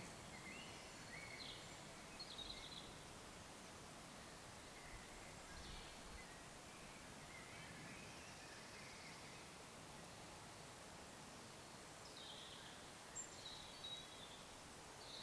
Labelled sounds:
Wood Warbler (Phylloscopus sibilatrix)
- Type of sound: song